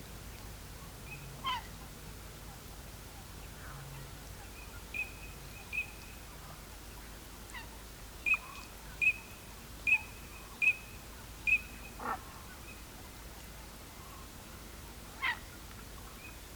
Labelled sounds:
Eurasian Teal (Anas crecca)
- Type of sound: flight call